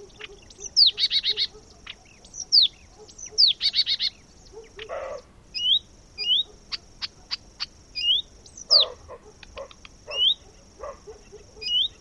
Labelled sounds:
Blyth's Reed Warbler (Acrocephalus dumetorum)
- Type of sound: song